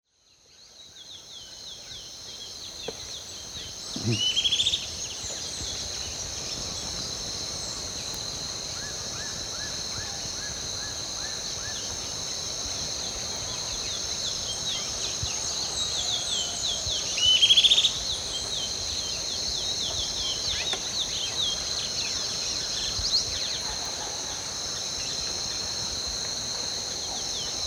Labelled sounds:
Olive-chested Flycatcher (Myiophobus cryptoxanthus)
- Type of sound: call
- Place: Pastaza: Canelos, Ecuador
- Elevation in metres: 500
- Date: 1996-09-19 08:10